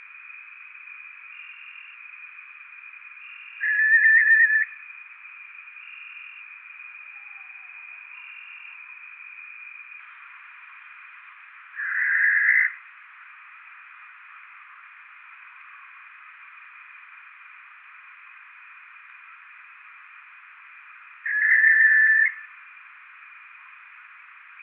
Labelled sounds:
Western Barn Owl (Tyto alba)
- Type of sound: flight call
- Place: Magliano in Toscana, Provincia di Grosseto, Toscana, Italy
- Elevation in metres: 130
- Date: 2016-10-02 20:30